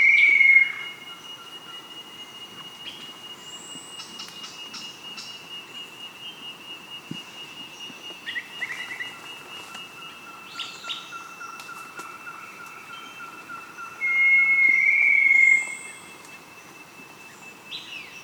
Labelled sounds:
Little Tinamou (Crypturellus soui)
- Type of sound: song